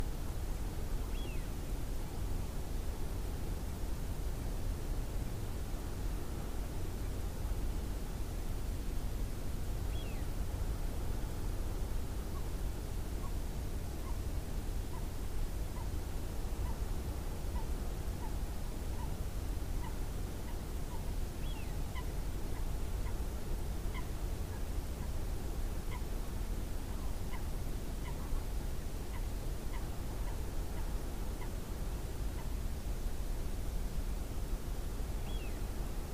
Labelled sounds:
Eurasian Coot (Fulica atra)
- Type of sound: nocturnal flight call
- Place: Strandcamping Groede, camping in Zeeland direct aan zee (near Groede), Sluis, Zeeland, Netherlands
- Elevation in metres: 0
- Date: 2020-10-17 00:46